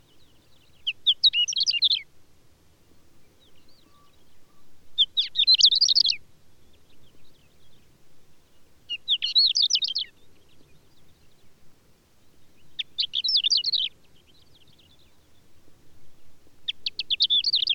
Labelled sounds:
Greater Short-toed Lark (Calandrella brachydactyla)
- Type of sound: song
- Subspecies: longipennis
- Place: Shygan, Kazakhstan
- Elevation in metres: 886
- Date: 2011-05-29 05:59